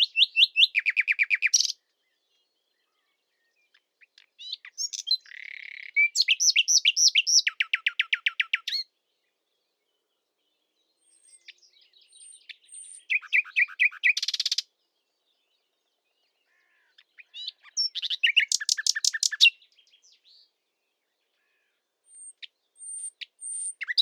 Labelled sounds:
Common Nightingale (Luscinia megarhynchos)
- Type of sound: song